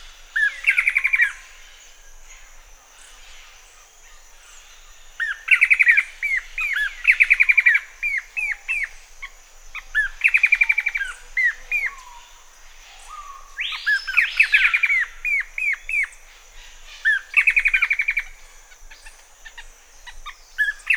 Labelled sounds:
Blackish Antbird (Cercomacroides nigrescens)
- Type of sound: song